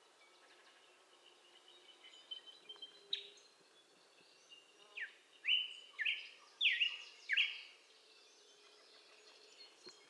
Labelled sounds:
Hepatic Tanager (Piranga hepatica)